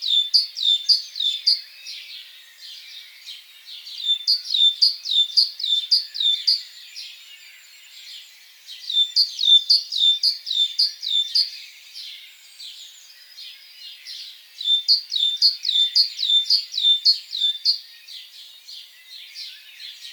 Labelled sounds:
Great Tit (Parus major)
- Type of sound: song